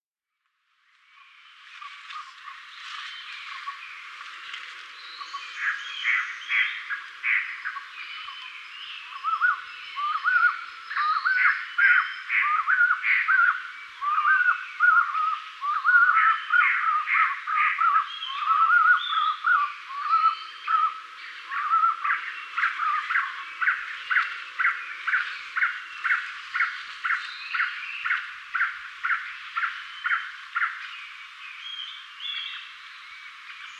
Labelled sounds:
Collared Puffbird (Bucco capensis)
- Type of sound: song
- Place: Amazon Manu Lodge, Madre de Dios, Peru
- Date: 2009-07-26 06:00
- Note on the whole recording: ID certainty 100%. (Archiv. tape 544 side A track 142 seq. A)